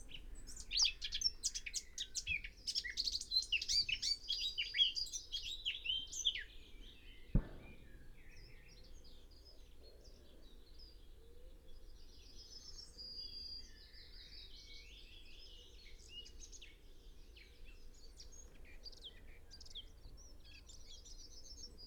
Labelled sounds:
Eurasian Blackcap (Sylvia atricapilla)
- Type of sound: song
- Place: Ryedale District (near West Lutton), North Yorkshire, England, United Kingdom
- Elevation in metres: 100
- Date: 2016-05-04 06:03